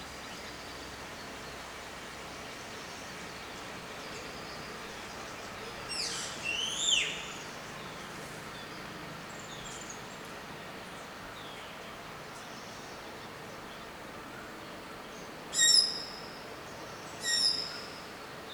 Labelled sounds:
Southern Hill Myna (Gracula indica)
- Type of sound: call